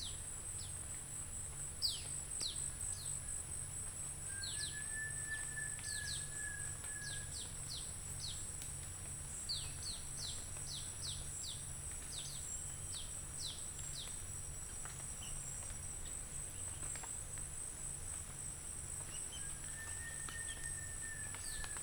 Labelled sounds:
Dot-winged Antwren (Microrhopias quixensis)
- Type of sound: call